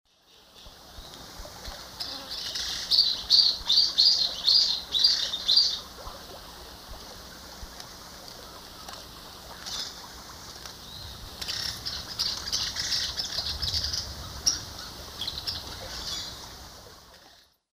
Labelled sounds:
Drab Water Tyrant (Ochthornis littoralis)
- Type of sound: call
- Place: Sucumbíos: 'La Selva Jungle Lodge', n bank Río Napo, Ecuador
- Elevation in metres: 220